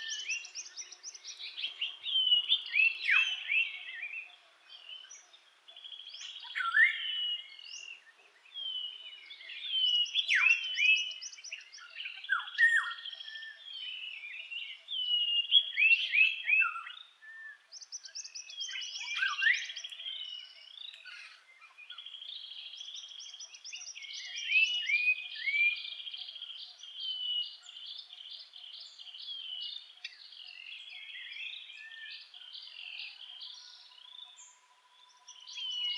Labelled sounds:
Common Iora (Aegithina tiphia)